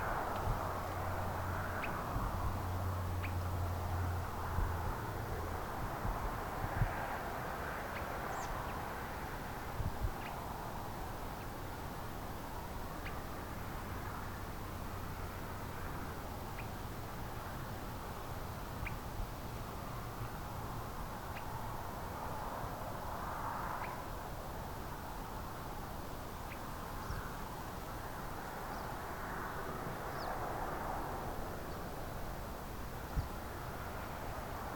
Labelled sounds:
Swainson's Thrush (Catharus ustulatus)